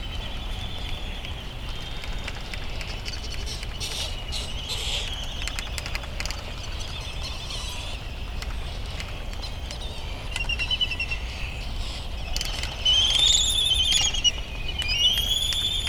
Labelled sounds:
Laysan Albatross (Phoebastria immutabilis)